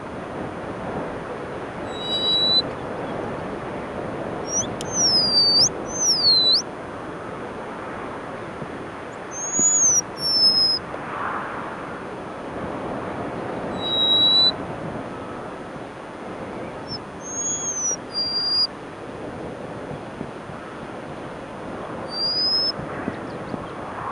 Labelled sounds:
Short-clawed Lark (Certhilauda chuana)
- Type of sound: call
- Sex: male
- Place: Polokwane Local Municipality (near Kgwareng), Central, Limpopo, South Africa
- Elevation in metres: 1300
- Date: 2018-10-17 09:00
- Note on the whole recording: A male calling from a a termite mound in Vachellia scrub savannah near a rural village